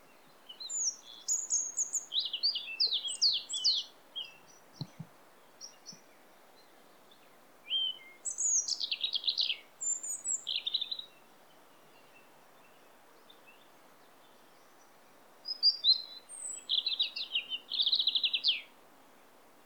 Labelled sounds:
European Robin (Erithacus rubecula)
- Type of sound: song
- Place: Nowy Sącz (near Popardowa Niżna), Nowy Sącz, Małopolskie, Poland
- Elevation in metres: 380
- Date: 2021-04-01 18:30